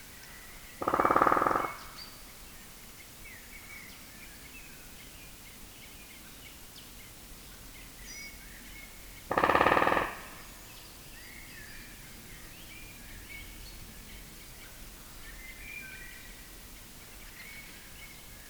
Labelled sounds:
Great Spotted Woodpecker (Dendrocopos major)
- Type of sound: drumming
- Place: Bellefontaine, Jura, Bourgogne-Franche-Comté, France
- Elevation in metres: 1300
- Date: 2021-04-19 06:30